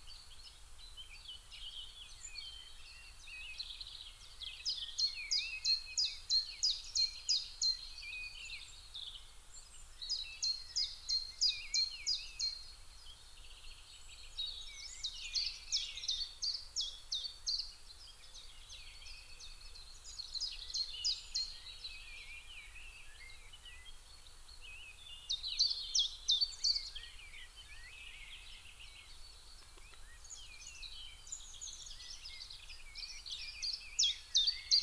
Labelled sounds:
Common Chiffchaff (Phylloscopus collybita)
- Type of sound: song